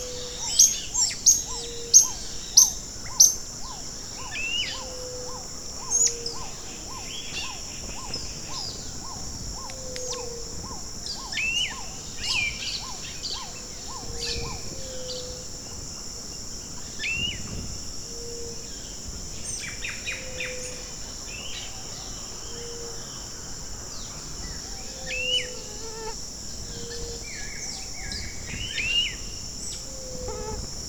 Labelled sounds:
Black-billed Thrush (Turdus ignobilis)
- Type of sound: song
- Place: Isla Boca Orton, Pando/Beni, BO, Bolivia
- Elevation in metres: 150
- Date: 2005-11-13 07:33
- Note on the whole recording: track T419. Habitat: Tessaria. Weather: Slightly overcast dawn. Perch height: 15m. Distance to observer: ?m. Id-ed by: Voice+Sight. Sex of main vocalizer: ?. Number vocalizing: 3